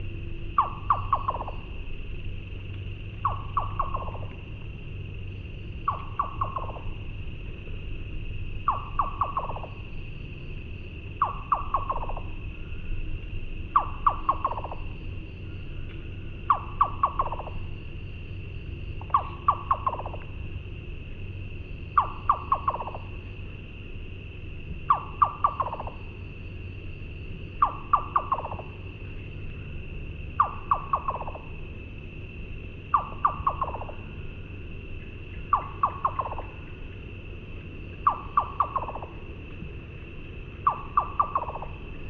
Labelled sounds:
Sulawesi Nightjar (Caprimulgus celebensis)
- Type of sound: song
- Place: Sulawesi: Tangkoko hills, Indonesia
- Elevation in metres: 90
- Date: 2017-07-29 04:00